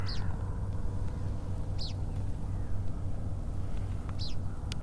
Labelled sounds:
Richard's Pipit (Anthus richardi)
- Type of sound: call, flight call
- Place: Roz-sur-Couesnon, Ille-et-Vilaine, Bretagne, France
- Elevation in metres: 10
- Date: 2019-12-03 10:30
- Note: Hivernant sur le pré-salé